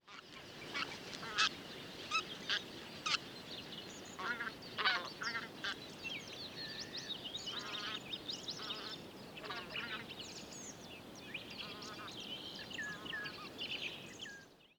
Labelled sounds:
Tundra Bean Goose (Anser serrirostris)
- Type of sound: flight call
- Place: Kärde, Jõgeva Parish, Jõgeva County, Estonia
- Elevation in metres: 90
- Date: 2023-04-25 11:00